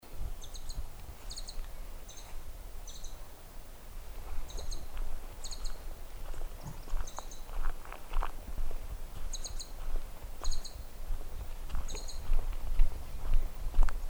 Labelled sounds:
Scimitar-billed Woodcreeper (Drymornis bridgesii)
- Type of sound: call
- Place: Campo Avalos, Casco Cambai, Monte Caseros, Corrientes, Argentina
- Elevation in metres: 80
- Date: 2010-08-20